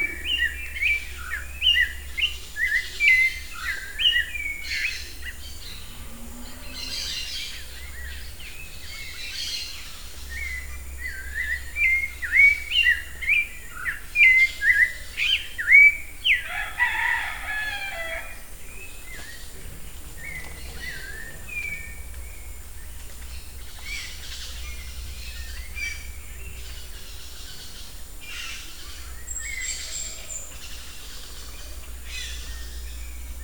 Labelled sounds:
Clay-colored Thrush (Turdus grayi)